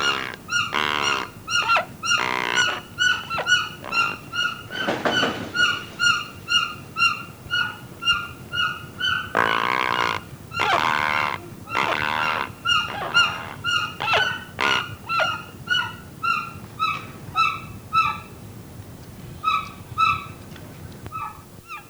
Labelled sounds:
White-winged Guan (Penelope albipennis)
- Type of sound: male song and female rasping call